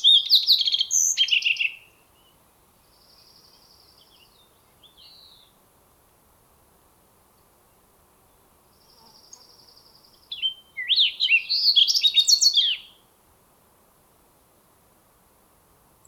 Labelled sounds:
Thick-billed Fox Sparrow (Passerella megarhyncha)
- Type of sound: song